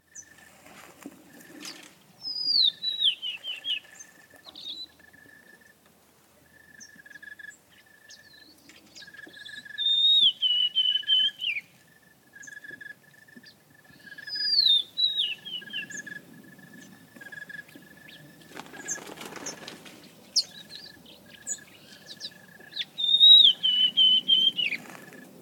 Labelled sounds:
Golden-crowned Sparrow (Zonotrichia atricapilla)
- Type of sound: song
- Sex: male
- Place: Yakima, Yakima County, Washington, United States
- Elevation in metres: 700
- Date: 2019-10-12 11:30
- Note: Bird perched in a small bush on the side of the road